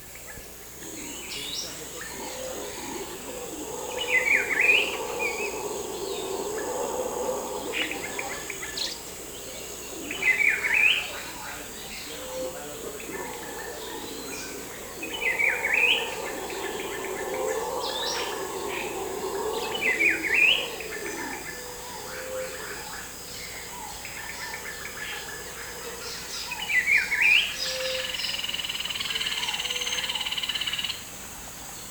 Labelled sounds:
Rufous-browed Peppershrike (Cyclarhis gujanensis)
- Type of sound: song
- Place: Finca La Bretaña, Vereda Guaracuara, San Luis de Palenque, Casanare, Colombia
- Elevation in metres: 190
- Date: 2012-07-12 09:20
- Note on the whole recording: Bosque de Galeria.Reference:OHMJPLDA2030